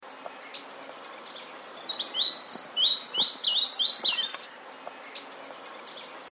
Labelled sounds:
White-browed Crombec (Sylvietta leucophrys)
- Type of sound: song
- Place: Ruhija, Bwindi Impenetrable Forest, Kisoro, Western Region, Uganda
- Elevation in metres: 2400
- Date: 2014-01-21